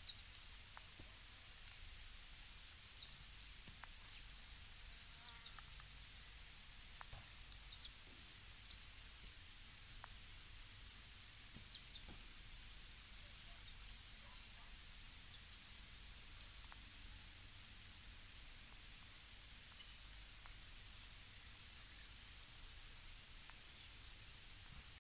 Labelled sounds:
Zitting Cisticola (Cisticola juncidis)